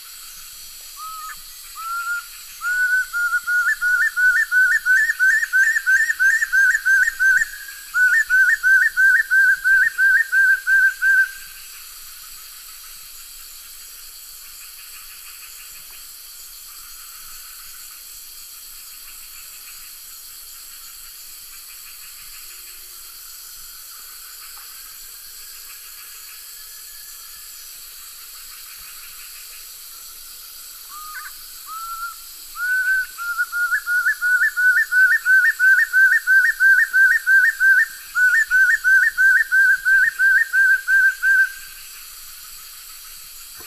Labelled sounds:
Dwarf Koel (Microdynamis parva)
- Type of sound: song